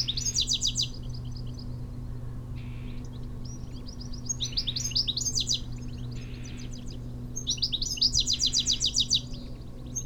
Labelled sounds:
European Goldfinch (Carduelis carduelis)